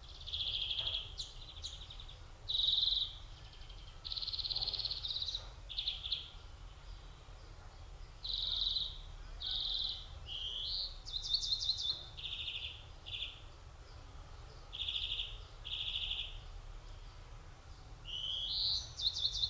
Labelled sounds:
European Greenfinch (Chloris chloris)
- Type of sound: song